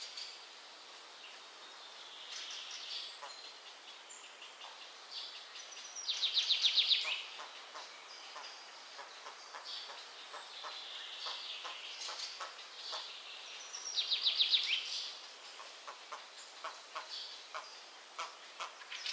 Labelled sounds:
Grey Heron (Ardea cinerea)